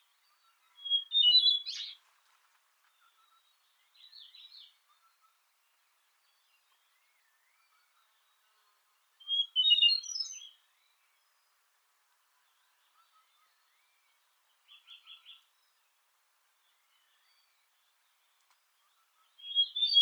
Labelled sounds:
White-tailed Robin (Myiomela leucura)
- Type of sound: song
- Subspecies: leucura
- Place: Shengtang Shan, Dayaoshan Scenic Area, Guangxi, China
- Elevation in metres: 1850
- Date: 2002-05-17 08:00